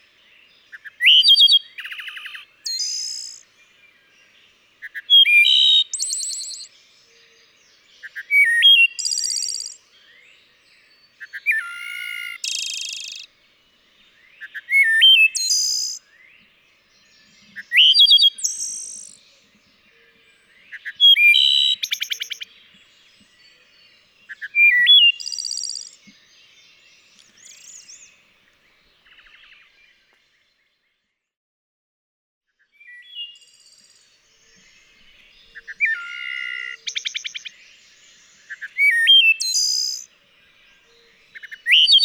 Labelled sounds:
Wood Thrush (Hylocichla mustelina)
- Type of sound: dawn song